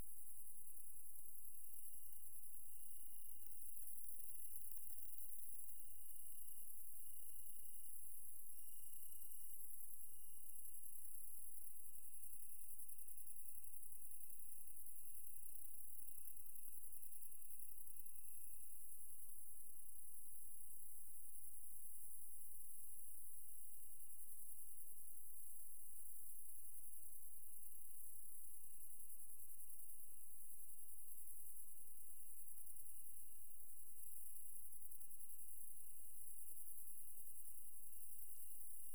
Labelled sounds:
Tree Cricket (Oecanthus pellucens)
- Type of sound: calling song
- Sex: male
- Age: adult
- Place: Kekerdom, Millingerduin, Netherlands
- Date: 2023-08-23 21:28